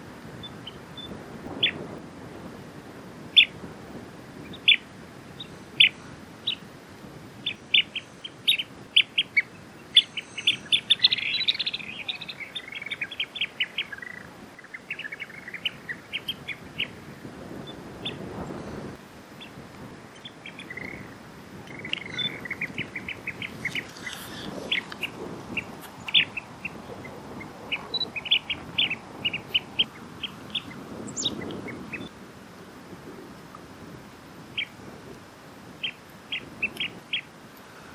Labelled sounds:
Collared Plover (Charadrius collaris)
- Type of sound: song